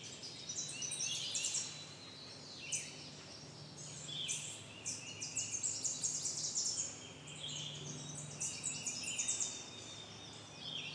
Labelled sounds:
Tennessee Warbler (Leiothlypis peregrina)
- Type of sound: song